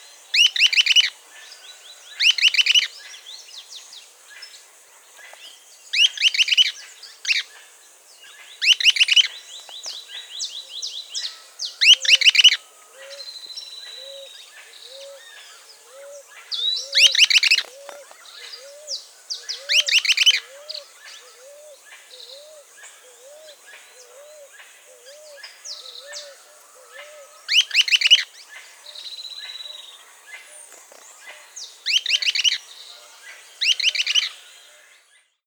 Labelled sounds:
Sooty-headed Tyrannulet (Phyllomyias griseiceps)
- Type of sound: song
- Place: Mana Dulce, Cundinamarca, Colombia
- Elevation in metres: 380
- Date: 2020-05-11 08:00